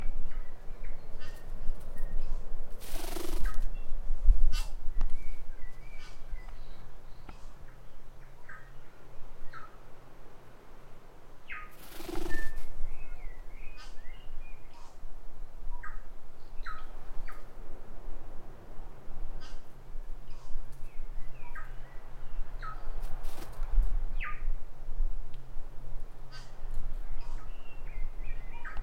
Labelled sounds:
New Zealand Bellbird (Anthornis melanura)
- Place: Ulva Island, New Zealand
- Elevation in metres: 30
- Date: 2011-11-11
- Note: calls of one more distant bird, and (territorial?) wing flutter of a closer bird